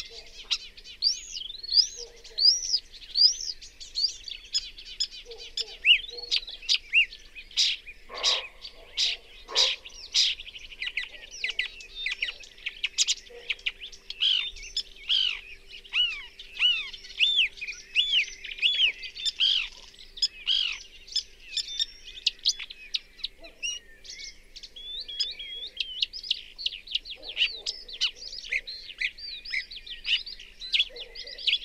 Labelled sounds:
Marsh Warbler (Acrocephalus palustris)
- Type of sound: song